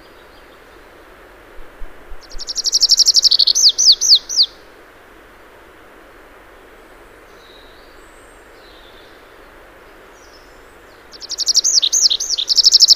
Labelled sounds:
Tree Pipit (Anthus trivialis)
- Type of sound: song